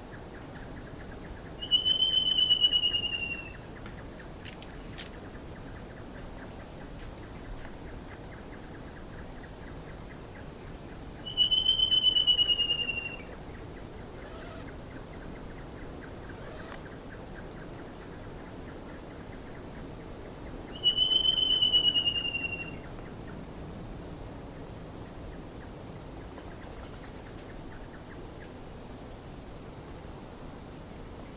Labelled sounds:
Slaty-crowned Antpitta (Grallaricula nana)